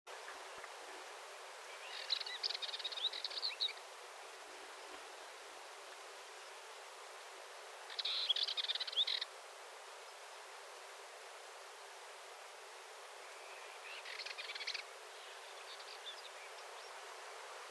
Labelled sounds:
Dartford Warbler (Curruca undata)
- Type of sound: song
- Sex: male
- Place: ruta del agua, guillena, sevilla, andalucía, Spain
- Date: 2015-06-03
- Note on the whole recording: Bosque mediterráneo con acebuches, algunos pinos y algunas quercíneas. hay buen matorral de sotobosque y el suelo es rocoso y escarpado